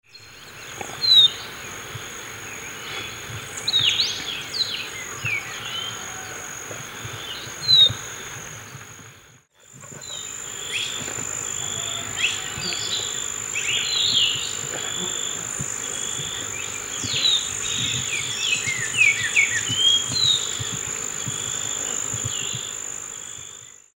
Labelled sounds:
Blue-naped Chlorophonia (Chlorophonia cyanea)
- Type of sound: song
- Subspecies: longipennis
- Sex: male
- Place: Zamora-Chinchipe: NNE Chito, Ecuador
- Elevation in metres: 1435
- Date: 1997-01-03 17:05